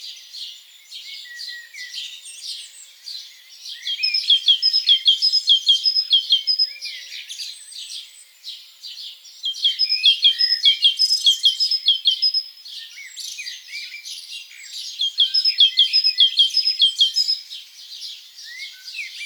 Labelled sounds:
Great Tit (Parus major)
- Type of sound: song